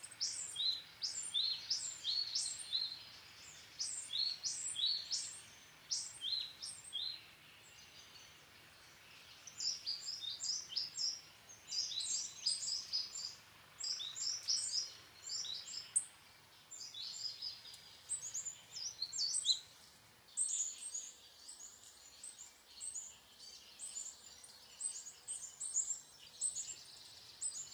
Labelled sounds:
Yellow-bellied Tit (Pardaliparus venustulus)
- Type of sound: song